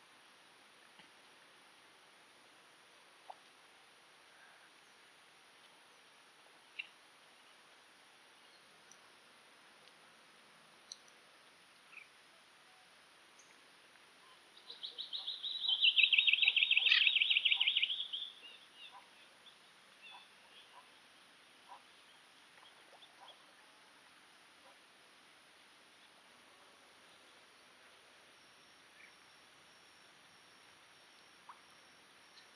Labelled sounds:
Western Rock Nuthatch (Sitta neumayer)